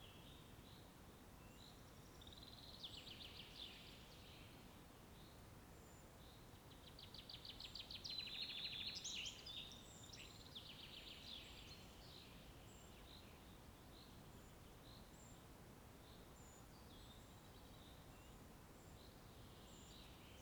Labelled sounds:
Common Redstart (Phoenicurus phoenicurus)
- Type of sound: song